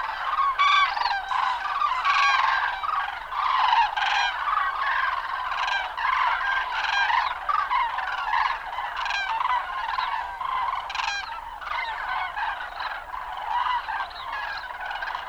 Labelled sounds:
Common Crane (Grus grus)
- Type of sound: call